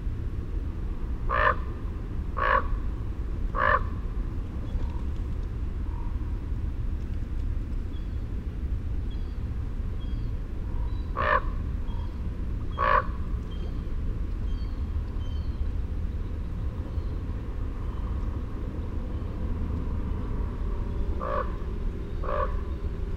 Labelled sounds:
Northern Raven (Corvus corax)
- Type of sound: call